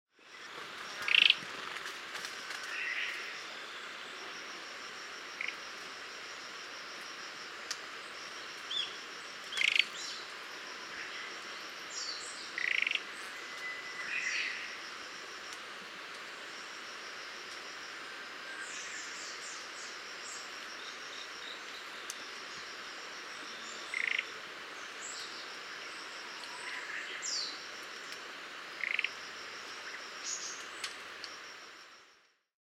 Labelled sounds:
Okinawa Robin (Larvivora namiyei)